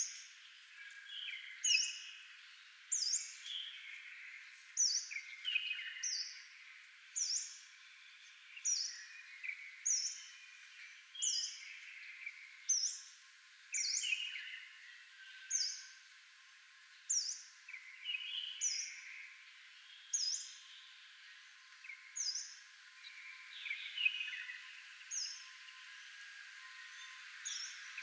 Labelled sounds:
Yellow-browed Warbler (Phylloscopus inornatus)
- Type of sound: call